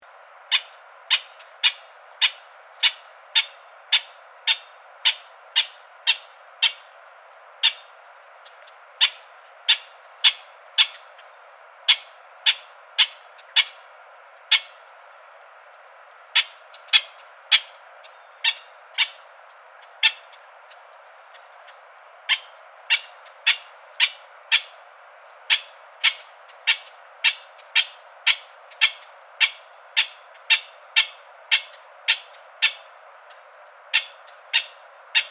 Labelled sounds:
Ridgway's Rail (Rallus obsoletus)
- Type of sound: call
- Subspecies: yumanensis
- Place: Imperial Dam, Imperial Co., California, United States
- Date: 2009-01-03 07:00